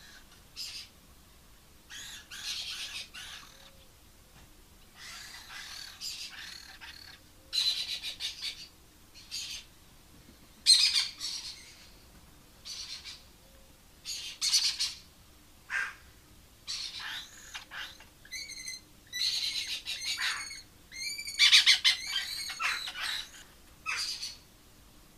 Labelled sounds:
Lesser Kestrel (Falco naumanni)